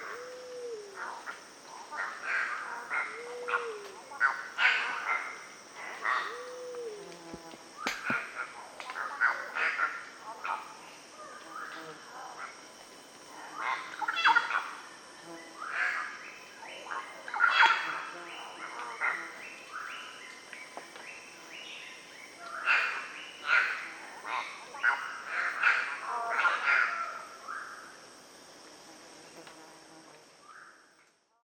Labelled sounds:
Yellow-faced Myna (Mino dumontii)
- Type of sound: Song